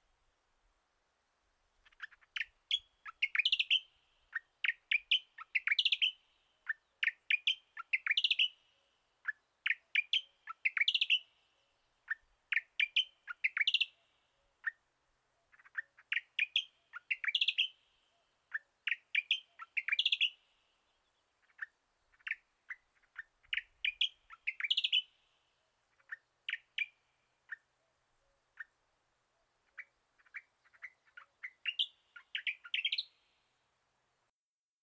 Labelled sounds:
Gray's Grasshopper Warbler (Helopsaltes fasciolatus)
- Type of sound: song